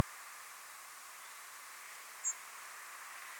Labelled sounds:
European Robin (Erithacus rubecula)
- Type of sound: flight call
- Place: Maarn, Utrechtse Heuvelrug, Utrecht, Netherlands
- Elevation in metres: 10
- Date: 2019-04-17 04:00